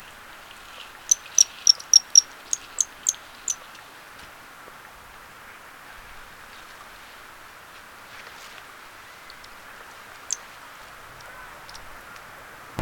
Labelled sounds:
Andean Tit-Spinetail (Leptasthenura andicola)
- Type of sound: call
- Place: Ecuador Parque Nacional Cajas, Azuay, Ecuador
- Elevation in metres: 3200
- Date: 2010-12-30